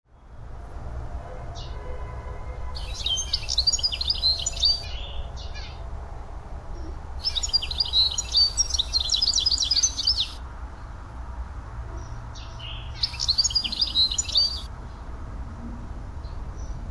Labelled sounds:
European Goldfinch (Carduelis carduelis)
- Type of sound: song
- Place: Blagaj, Mostar, Bosnia Herzegovina
- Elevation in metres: 90
- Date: 2017-09-02 14:30
- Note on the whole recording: Štiglić, Češljugar